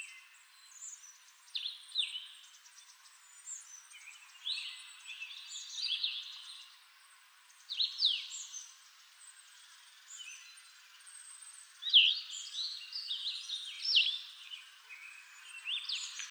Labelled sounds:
Cassin's Vireo (Vireo cassinii)
- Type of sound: song